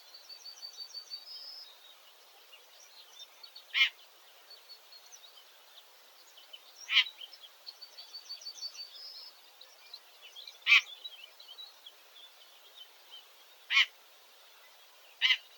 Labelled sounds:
Red-backed Shrike (Lanius collurio)